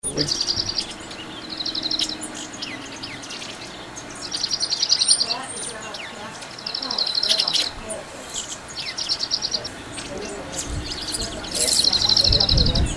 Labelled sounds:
Dark-eyed Junco (Junco hyemalis)
- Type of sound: song
- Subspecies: caniceps
- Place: Crested Butte, Gunnison County, Colorado, United States
- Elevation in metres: 2500
- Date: 2010-04-21
- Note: Two birds here. One singing the loud rattle the other singing the quieter mix of jumbled notes. The rattle was from a pine the whisper song was from a bird on a snow pile close to the ground